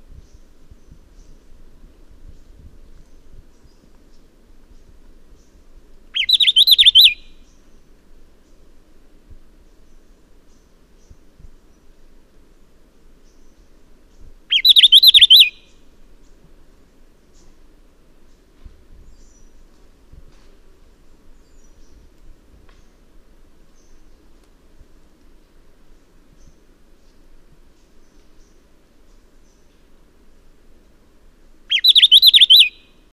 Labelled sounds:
Chin Hills Wren-Babbler (Spelaeornis oatesi)
- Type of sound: song